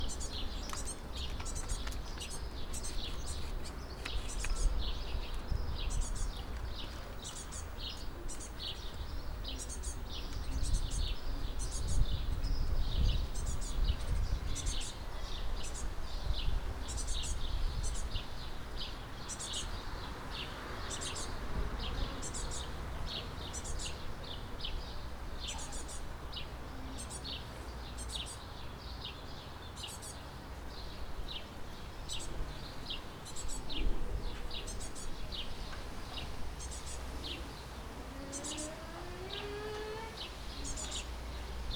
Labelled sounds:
Great Tit (Parus major)
- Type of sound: begging call, call
- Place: Leszno, Leszno, wielkopolskie, Poland
- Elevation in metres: 100
- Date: 2020-07-07 14:57